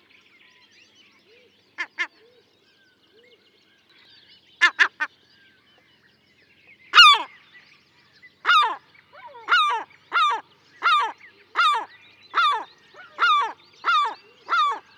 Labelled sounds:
European Herring Gull (Larus argentatus)
- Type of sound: alarm call